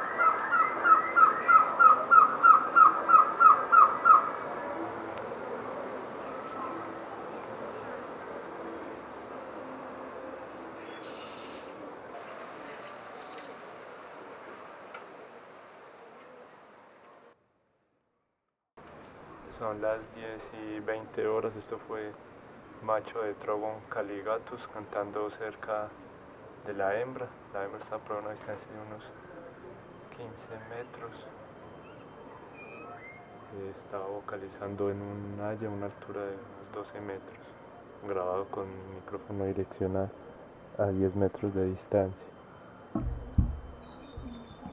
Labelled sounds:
Gartered Trogon (Trogon caligatus)
- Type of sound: song